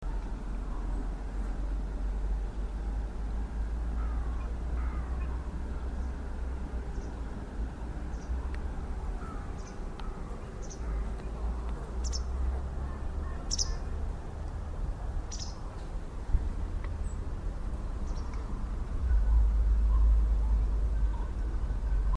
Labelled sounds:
White Wagtail (Motacilla alba)
- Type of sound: flight call
- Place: Briteiros (Santo Estêvão), Guimarães, Braga, Portugal
- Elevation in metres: 130
- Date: 2017-10-14 15:38